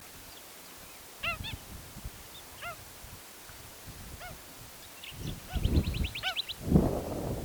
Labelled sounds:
Black-winged Stilt (Himantopus himantopus)
- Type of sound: call
- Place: Olio River, Kupang Bay, West Timor, Indonesia
- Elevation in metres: 8
- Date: 2012-08-15 07:00